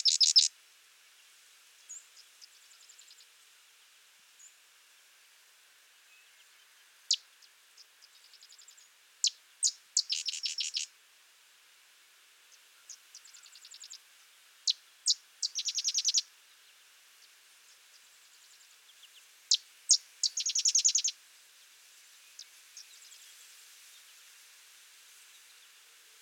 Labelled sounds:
Sedge Wren (Cistothorus stellaris)
- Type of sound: song